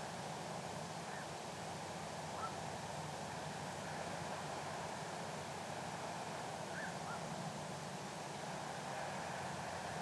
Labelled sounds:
Black-crowned Night Heron (Nycticorax nycticorax)
- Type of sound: nocturnal flight call